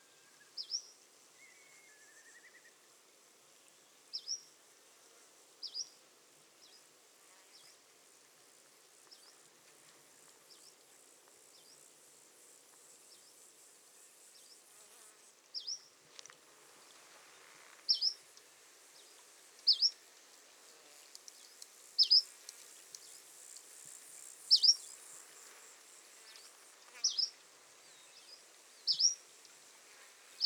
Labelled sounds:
Hume's Leaf Warbler (Phylloscopus humei)
- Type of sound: call
- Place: Tsagaan Burgaasanii Hüryee, Zereg, Khovd, Mongolia
- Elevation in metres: 1100
- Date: 2022-09-02 17:30